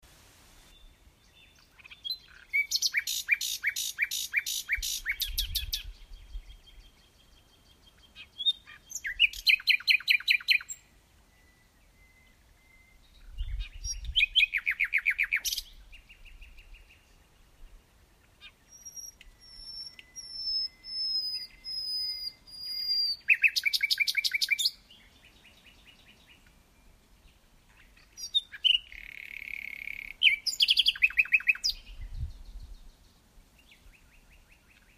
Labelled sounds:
Common Nightingale (Luscinia megarhynchos)
- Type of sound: song
- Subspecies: megarhynchos
- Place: Fingringhoe Wick, United Kingdom
- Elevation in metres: 20
- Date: 2017-05-07 00:30